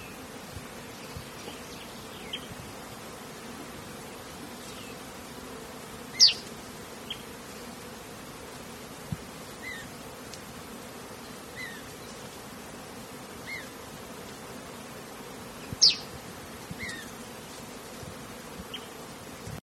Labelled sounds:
Southern Yellowthroat (Geothlypis velata)
- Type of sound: call